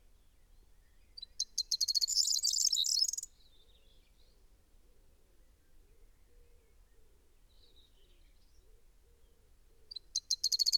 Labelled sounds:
Corn Bunting (Emberiza calandra)
- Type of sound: song